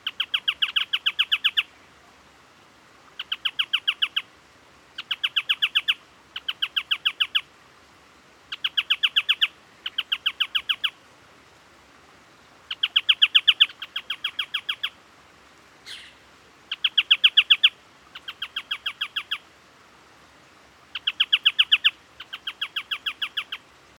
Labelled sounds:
Ochre-flanked Tapaculo (Eugralla paradoxa)
- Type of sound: song